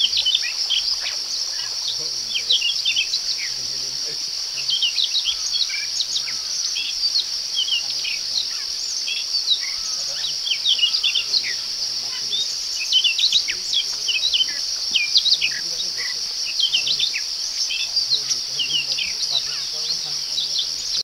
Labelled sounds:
Chinese Rubythroat (Calliope tschebaiewi)
- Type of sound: song